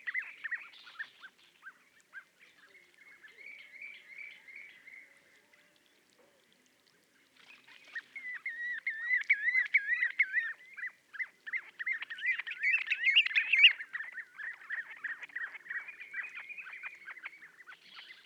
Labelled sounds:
Common Ringed Plover (Charadrius hiaticula)